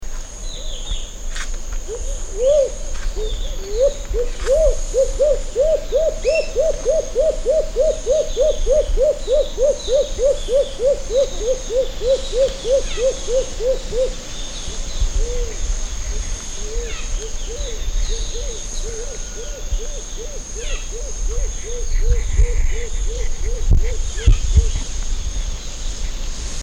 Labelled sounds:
Palau Fruit Dove (Ptilinopus pelewensis)
- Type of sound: song
- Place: Ngarmeduu Bay Conservation Area, Koror, Palau
- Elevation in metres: 10